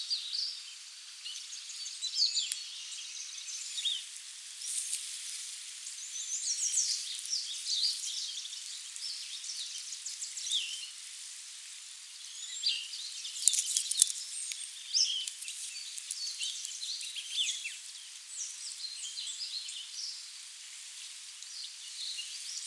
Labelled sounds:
Cassin's Vireo (Vireo cassinii)
- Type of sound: song
- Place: Sparks, Storey County, Nevada, United States
- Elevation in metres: 1300
- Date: 2023-05-17 07:00